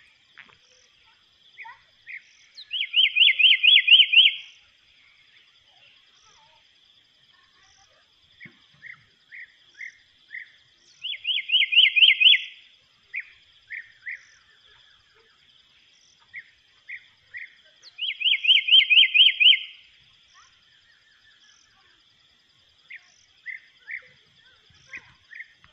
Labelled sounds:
Rüppell's Robin-Chat (Cossypha semirufa)
- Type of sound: imitation